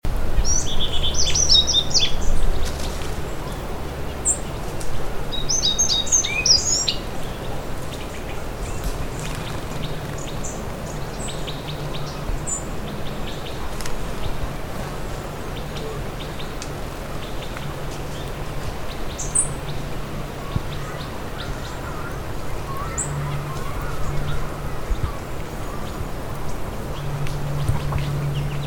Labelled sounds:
Bewick's Wren (Thryomanes bewickii)
- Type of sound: call, song
- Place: Rocky Point Bird Observatory, Metchosin, Vancouver Island, BC, Canada
- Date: 2012-08-20 11:56